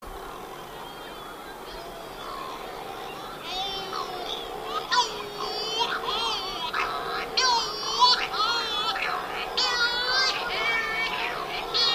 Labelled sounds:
Scopoli's Shearwater (Calonectris diomedea)
- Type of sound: song
- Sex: female, male
- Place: Linosa, Italy
- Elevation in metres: 10
- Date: 2014-05-11 04:00
- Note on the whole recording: Sounds recorded at the edge of a major breeding colony. Vocalizations began after the moon set. Mid-May is still early in the year for peak vocal activity, and egg-laying had not yet begun